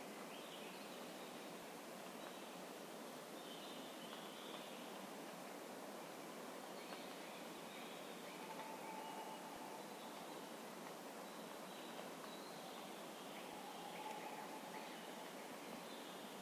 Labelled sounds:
Tawny Owl (Strix aluco)
- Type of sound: song